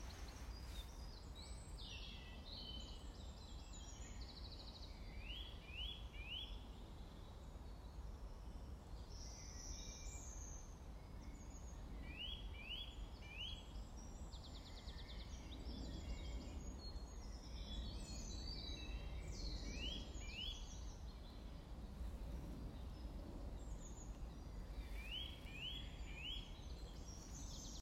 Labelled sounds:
Eurasian Nuthatch (Sitta europaea)
- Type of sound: call, song
- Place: Great Britain, Windsor and Maidenhead, England, United Kingdom
- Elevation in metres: 70
- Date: 2019-04-24 08:00
- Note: 3-note call/ song